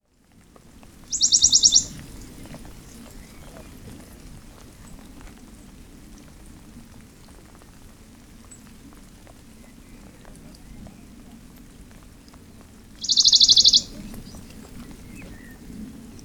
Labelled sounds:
Western Bonelli's Warbler (Phylloscopus bonelli)
- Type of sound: song
- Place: La Noguera (near Àger), Huesca, Aragon, Spain
- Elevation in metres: 650
- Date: 2013-04-29 14:30